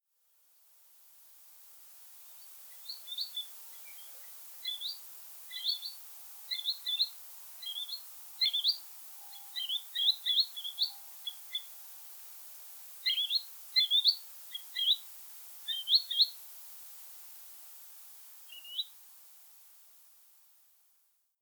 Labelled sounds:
Green Sandpiper (Tringa ochropus)
- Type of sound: flight call, nocturnal flight call
- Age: adult
- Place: Ida Gerhard, Netherlands
- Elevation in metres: 10
- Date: 2020-06-10 01:30
- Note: I think this is a flock of three